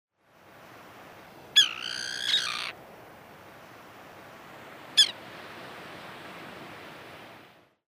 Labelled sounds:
Common Tern (Sterna hirundo)
- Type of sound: flight call
- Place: Cape Lookout, Carteret County, North Carolina, United States
- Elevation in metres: 0
- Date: 2015-07-07 10:58
- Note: hovering over my head along beach near nesting area